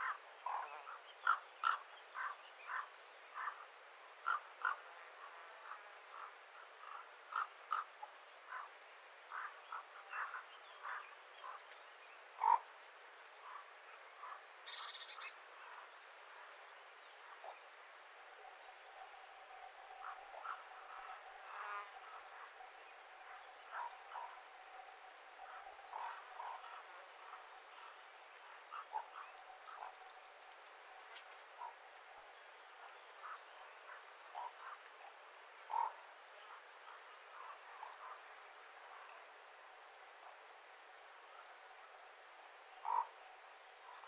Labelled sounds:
Yellowhammer (Emberiza citrinella)
- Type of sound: song